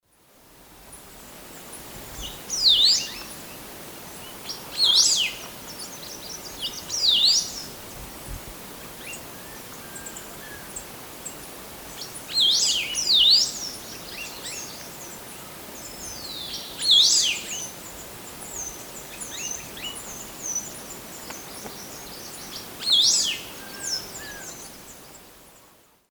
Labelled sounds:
Black-cowled Saltator (Saltator nigriceps)
- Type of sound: song
- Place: Loja: Bosque de Hanne, 2 km WSW Utuana, Ecuador
- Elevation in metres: 2500
- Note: Moore et al. 2013: Bird Sounds of Ecuador DVD 2 birds counter-singing